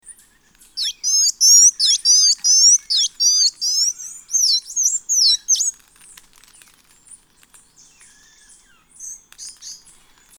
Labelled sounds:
Hooded Mountain Tanager (Buthraupis montana)
- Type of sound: song
- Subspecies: cucullata
- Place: Guacamayos Ridge, Napo, Ecuador
- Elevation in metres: 2000
- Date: 2011-01-15 06:45